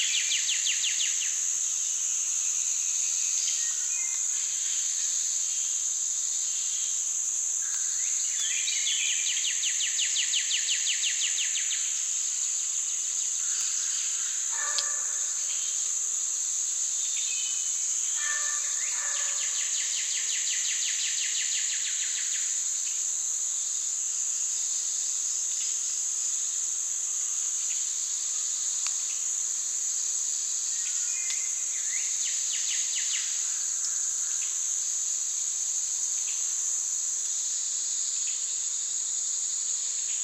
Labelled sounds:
Carolina Wren (Thryothorus ludovicianus)
- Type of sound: song